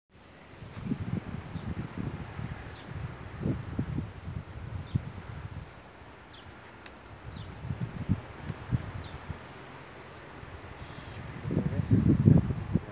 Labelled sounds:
Hume's Leaf Warbler (Phylloscopus humei)
- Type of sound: call
- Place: Ventotene, Provincia di Latina, Lazio, Italy
- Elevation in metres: 90
- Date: 2017-10-31 10:00